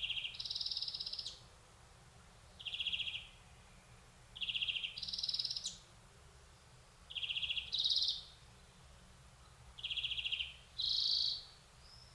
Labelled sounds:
European Greenfinch (Chloris chloris)
- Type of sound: song